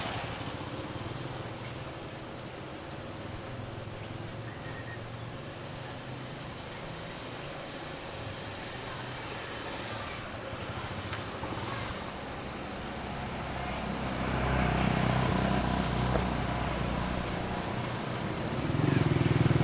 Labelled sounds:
White-throated Kingbird (Tyrannus albogularis)
- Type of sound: song
- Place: Iquitos, Maynas, Loreto, Peru
- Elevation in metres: 90
- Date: 2021-07-13 17:30